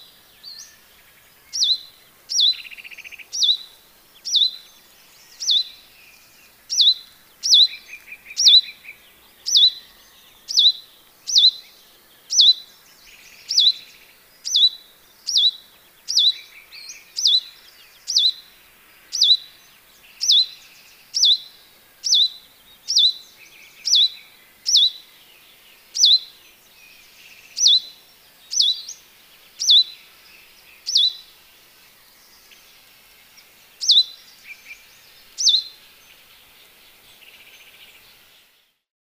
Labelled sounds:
Hutton's Vireo (Vireo huttoni)
- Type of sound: song